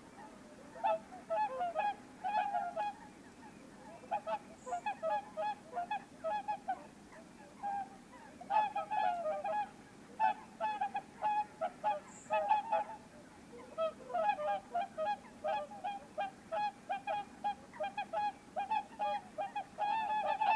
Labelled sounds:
Whooper Swan (Cygnus cygnus)